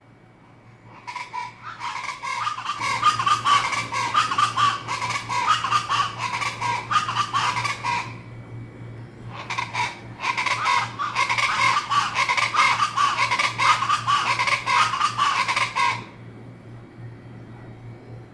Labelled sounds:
Rufous-vented Chachalaca (Ortalis ruficauda)
- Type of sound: song
- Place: Caraballeda, Vargas, Venezuela
- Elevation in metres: 100
- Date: 2006-02-11 00:00